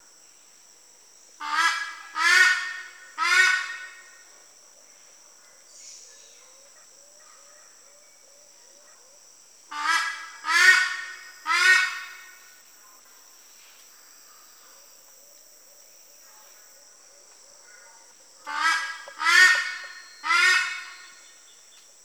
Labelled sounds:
Collared Brushturkey (Talegalla jobiensis)
- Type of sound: song
- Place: Nymbokrang, Indonesia
- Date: 2019-08-14 9:46